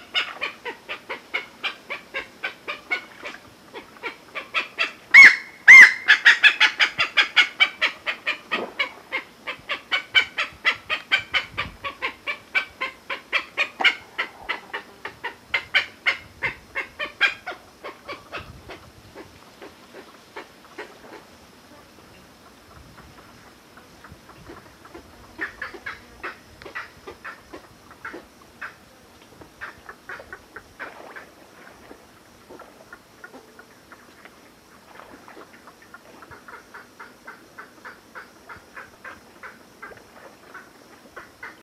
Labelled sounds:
Grey-cowled Wood Rail (Aramides cajaneus)